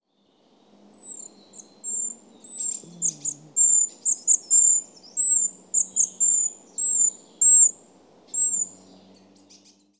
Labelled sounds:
Eurasian Treecreeper (Certhia familiaris)
- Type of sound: call
- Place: Ilhat, Ariège, Occitanie, France
- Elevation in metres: 700
- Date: 2020-02-02 14:00
- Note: Same bird as XC545144